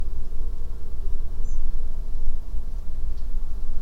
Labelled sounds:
Spotted Flycatcher (Muscicapa striata)
- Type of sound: nocturnal flight call
- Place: Rosslare Harbour, Wexford, County Wexford, Ireland
- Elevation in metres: 20
- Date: 2022-09-10 21:30